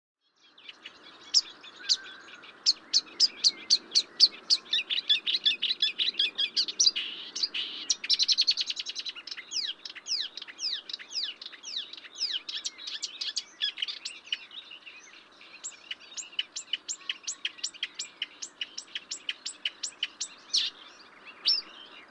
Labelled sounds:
Marsh Warbler (Acrocephalus palustris)
- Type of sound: song
- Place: Réserve Naturelle Du Haut Geer (near Geer), Liège, Wallonie, Belgium
- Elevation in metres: 130
- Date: 2019-06-01 07:00